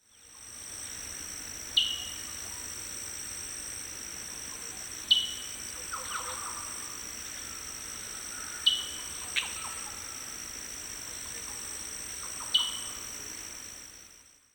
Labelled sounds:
Cryptic Honeyeater (Microptilotis imitatrix)
- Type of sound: call
- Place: Stewart Creek Valley, Queensland, Australia
- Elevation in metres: 20
- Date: 2013-11-21 09:00